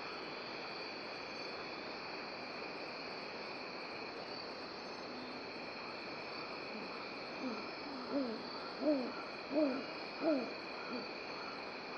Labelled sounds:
Mottled Owl (Strix virgata)
- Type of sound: song